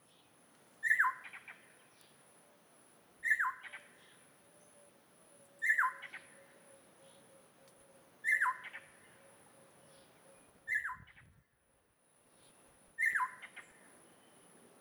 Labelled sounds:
Yellow-crowned Gonolek (Laniarius barbarus)
- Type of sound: song
- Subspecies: barbarus
- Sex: female, male
- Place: Lagune SW Ouidah, Atlantique, Benin
- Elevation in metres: 10
- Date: 2018-12-02 07:30